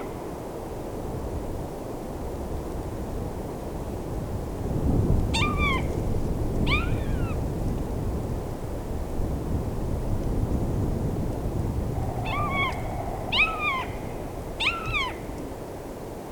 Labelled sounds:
Siberian Jay (Perisoreus infaustus)